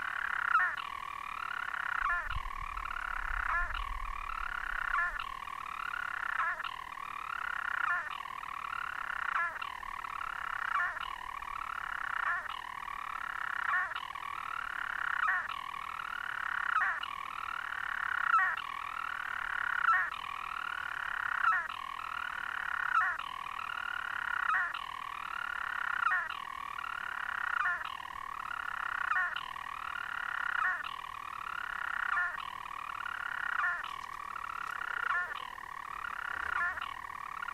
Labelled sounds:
European Storm Petrel (Hydrobates pelagicus)
- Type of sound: song